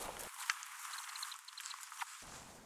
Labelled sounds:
Lapland Longspur (Calcarius lapponicus)
- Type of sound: flight call
- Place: Ireland, Cork, County Cork
- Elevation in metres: 0
- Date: 2020-10-01 16:00
- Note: bird got up in front of me at Lissagriffin, wearing lsp1, em172. poor recording